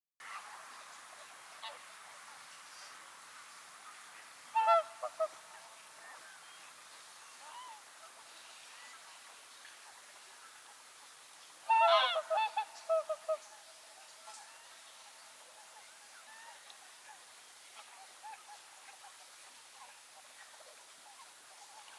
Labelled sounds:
Whooper Swan (Cygnus cygnus)
- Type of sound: call, duet
- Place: Stauwurzel Apfeldorf, Landsberg am Lech, Oberbayern, Bayern, Germany
- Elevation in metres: 650
- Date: 2020-01-11 12:52
- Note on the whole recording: 72 Whooper Swans with 14 juv. from last year. In the midst of them a group of 22 Anas acuta, mostly dabbling. Some parts of the river with a thin ice cover